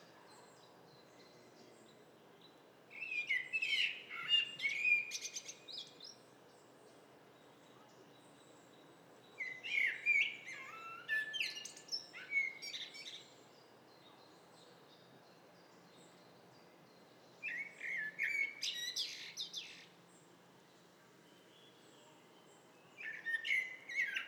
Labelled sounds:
Common Blackbird (Turdus merula)
- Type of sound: song